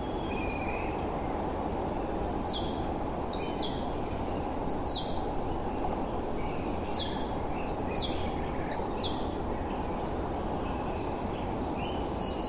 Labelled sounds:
Western Marsh Harrier (Circus aeruginosus)
- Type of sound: call